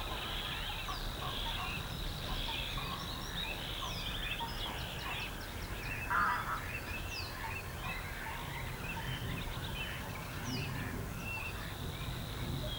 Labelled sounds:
Savi's Warbler (Locustella luscinioides)
- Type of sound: song